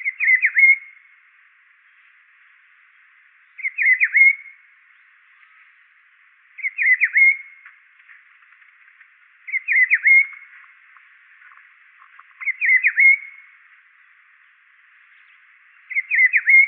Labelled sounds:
Rufous-browed Peppershrike (Cyclarhis gujanensis)
- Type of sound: call